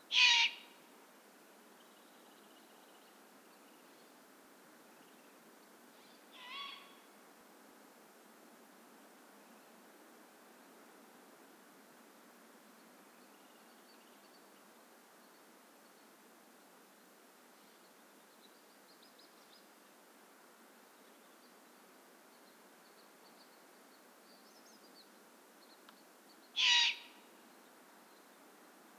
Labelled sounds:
Great Horned Owl (Bubo virginianus)